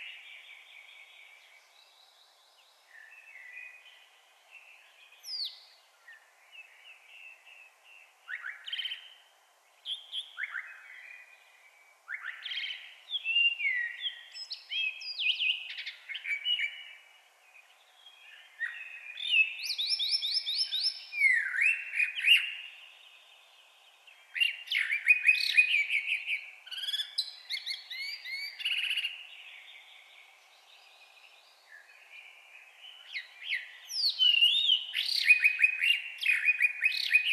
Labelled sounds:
Chinese Blackbird (Turdus mandarinus)